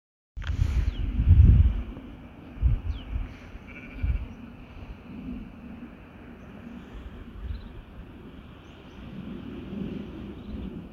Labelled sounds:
Lapland Longspur (Calcarius lapponicus)
- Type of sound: flight call
- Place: Tacumshin Lake (East End), County Wexford, Ireland
- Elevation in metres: 0
- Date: 2022-09-17 11:30